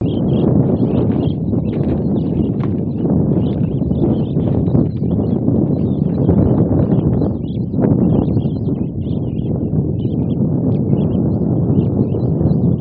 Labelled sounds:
Red-capped Lark (Calandrella cinerea)
- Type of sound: call, flight call
- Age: adult
- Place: Oldonyosambu, Arusha, Tanzania
- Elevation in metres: 1800
- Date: 2020-10-18 13:03
- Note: a group of like 40+ birds flushed in open cultivations , strong winds slightly affecting the recording but still the sound is well heard